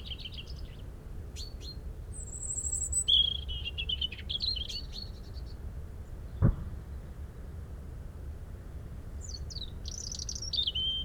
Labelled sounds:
European Robin (Erithacus rubecula)